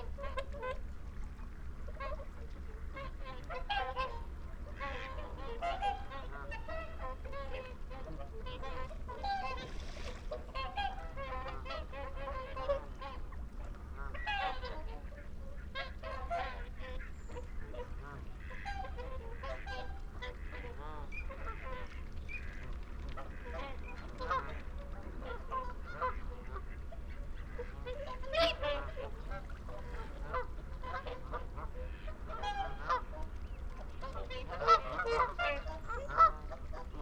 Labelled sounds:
Whooper Swan (Cygnus cygnus)